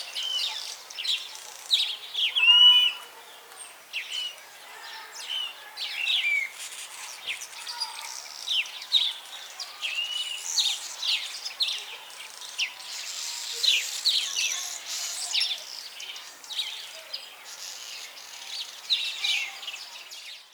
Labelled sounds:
Blue-naped Mousebird (Urocolius macrourus)
- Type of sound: call
- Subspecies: abyssinicus
- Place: Hargeisa City, Somaliland, Somalia
- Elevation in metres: 1300
- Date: 2014-04-01 16:30